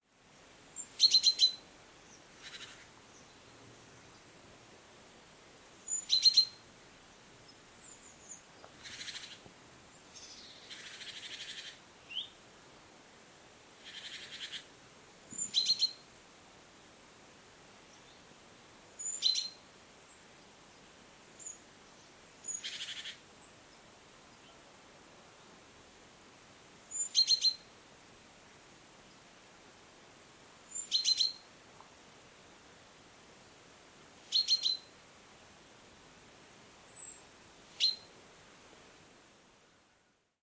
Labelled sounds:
Great Tit (Parus major)
- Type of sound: call
- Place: Järveküla, Tarvastu Parish, Viljandi County, Estonia
- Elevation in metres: 50
- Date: 2017-08-20 07:00